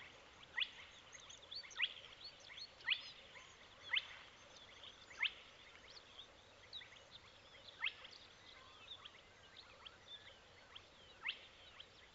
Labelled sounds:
Spotted Crake (Porzana porzana)
- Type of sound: song